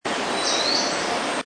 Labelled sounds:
Forest Elaenia (Myiopagis gaimardii)
- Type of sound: song
- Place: Parque Dois Irmãos, Recife, Pernambuco, Brazil
- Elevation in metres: 60
- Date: 2006-11-12 10:00